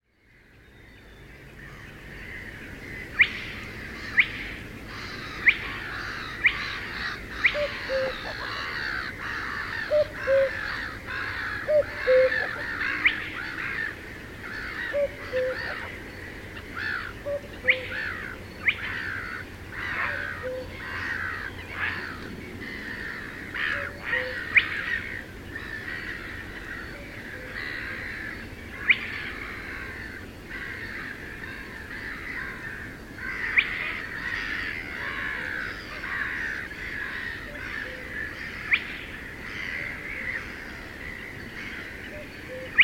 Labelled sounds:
Spotted Crake (Porzana porzana)
- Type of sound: song
- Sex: male
- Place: Pumphusängen, Ågesta, Sweden
- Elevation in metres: 30
- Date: 2021-06-24 22:30
- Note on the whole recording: Displaying male in breeding habitat at dusk